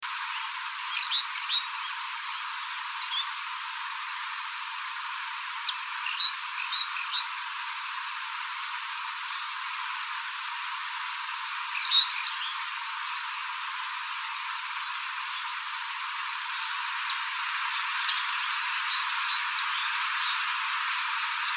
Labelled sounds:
Crested Ant Tanager (Habia cristata)
- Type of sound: song
- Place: Central Valle de Anchicaya, off Valle del Cauca, Colombia
- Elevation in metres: 1000
- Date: 2017-09-18 06:22
- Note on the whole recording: One of three birds in a flock that made rather slow progress through the canopy. Lots of waterfall bg noise